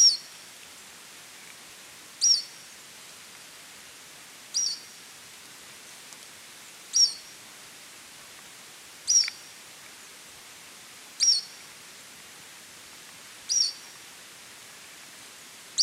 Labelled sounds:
Black-throated Thistletail (Asthenes harterti)
- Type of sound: call